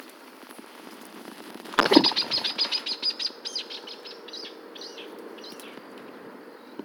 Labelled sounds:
Barbary Partridge (Alectoris barbara)
- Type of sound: alarm call, flight call
- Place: Kénitra, Kénitra, Gharb-Chrarda-Beni Hssen, Morocco
- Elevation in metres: 0
- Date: 2020-02-08 16:30
- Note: Recorded when flushed, file very noisy in the beggining, the file was edited to remove some of this noise. Editing: High-pass filter, some amplification. Recorder: Olympus LS-12 Microphone: Recorder internal